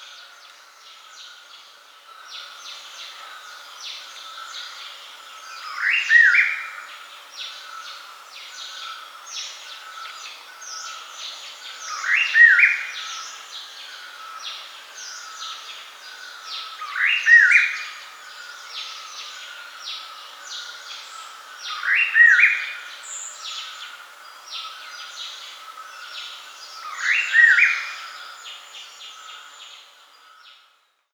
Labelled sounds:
Silver-eared Laughingthrush (Trochalopteron melanostigma)
- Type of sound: song